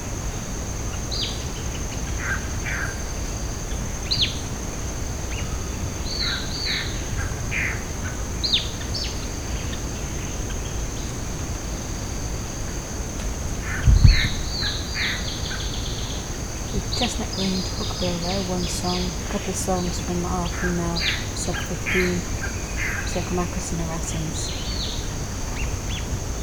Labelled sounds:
Grey Antbird (Cercomacra cinerascens)
- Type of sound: song